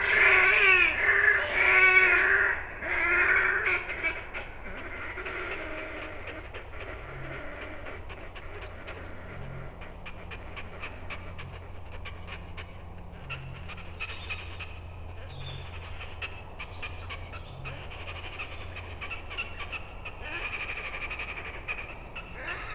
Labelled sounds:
Red-necked Grebe (Podiceps grisegena)
- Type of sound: song